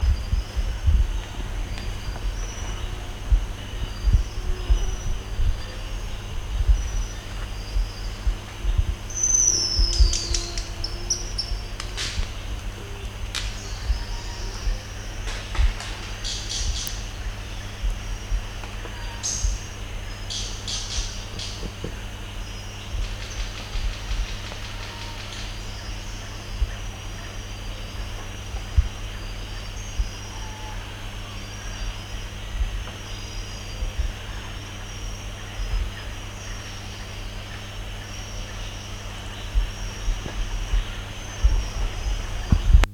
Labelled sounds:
Red-capped Manakin (Ceratopipra mentalis)
- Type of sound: call
- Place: Ecuador Bilsa Research Station, Ecuador
- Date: 2002-09-08 08:30